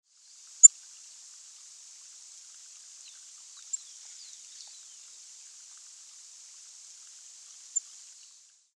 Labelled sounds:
Ochre-naped Ground Tyrant (Muscisaxicola flavinucha)
- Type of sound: song
- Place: RN Yerba Loca, Farallones, Santiago, Chile
- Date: 2003-10-14